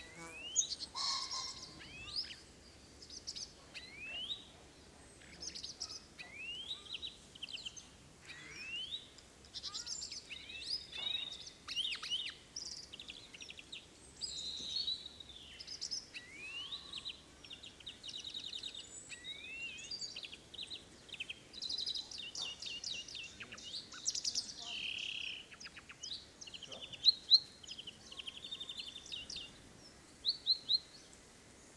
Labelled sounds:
European Greenfinch (Chloris chloris)
- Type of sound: song